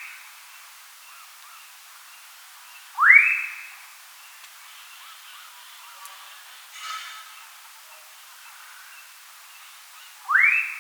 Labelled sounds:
Fülleborn's Boubou (Laniarius fuelleborni)
- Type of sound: call